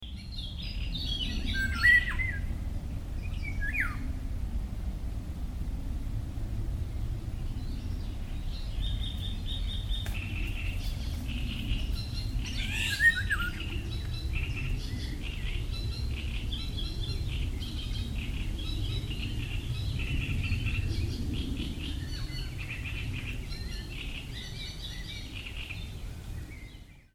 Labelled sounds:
Eurasian Golden Oriole (Oriolus oriolus)
- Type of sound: call, song
- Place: Marais de l'Etournel, Pougny, Ain, France
- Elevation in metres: 340
- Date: 2010-06-17 15:00